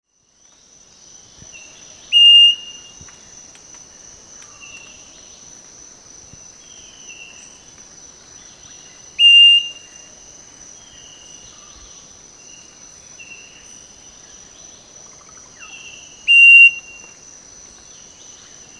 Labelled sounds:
Southern Nightingale-Wren (Microcerculus marginatus)
- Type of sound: song
- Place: ExplorNapo and ACTS, Loreto, Peru
- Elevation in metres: 100
- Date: 2011-08-11 6:37
- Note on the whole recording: After playback, first part (half?) of song missed. On long on the ground in terra firme. After recording stopped, flew far off and started singing again